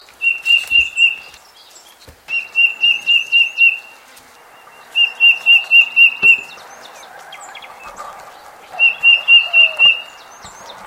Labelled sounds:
Black-crested Titmouse (Baeolophus atricristatus)
- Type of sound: call
- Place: Northwest Vista College, San Antonio, TX, United States
- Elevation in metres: 277
- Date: 2011-03-16 17:00